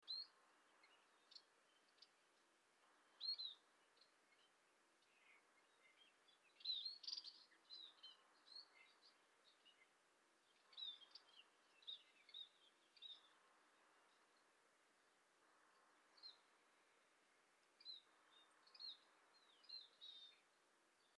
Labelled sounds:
White-rumped Munia (Lonchura striata)
- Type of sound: call
- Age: adult
- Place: Dongwu Culture Park (near Hang Zhou Shi), Zhe Jiang Sheng, China
- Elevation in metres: 0
- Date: 2018-04-27 14:00